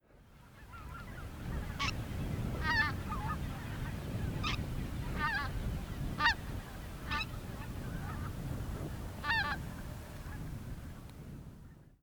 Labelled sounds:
Greater White-fronted Goose (Anser albifrons)
- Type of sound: flight call
- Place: Amara, Comuna Balta Albă, Județul Buzău, Romania
- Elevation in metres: 30
- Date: 2019-11-25 15:30